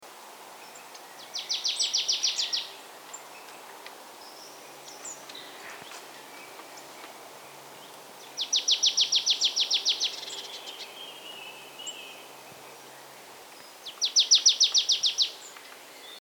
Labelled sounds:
Marsh Tit (Poecile palustris)
- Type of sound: song
- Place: Dwingelderveld, Drenthe, Netherlands
- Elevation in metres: 5
- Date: 2009-03-24